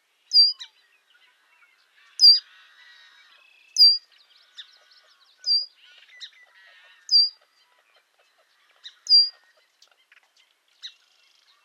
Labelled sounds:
Song Sparrow (Melospiza melodia)
- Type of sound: call